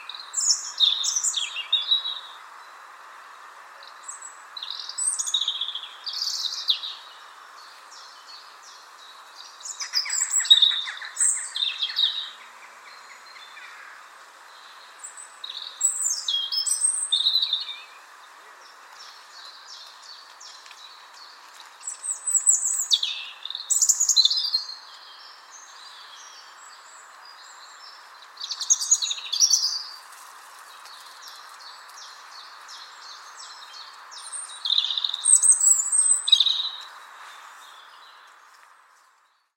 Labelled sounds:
European Robin (Erithacus rubecula)
- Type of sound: song